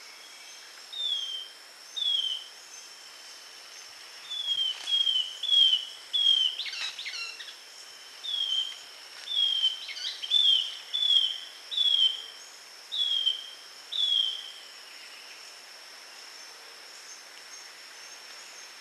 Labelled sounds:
Alagoas Antwren (Myrmotherula snowi)